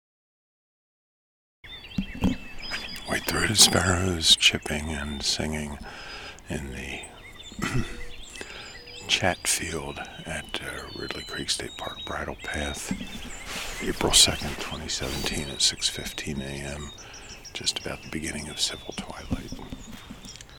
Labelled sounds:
White-throated Sparrow (Zonotrichia albicollis)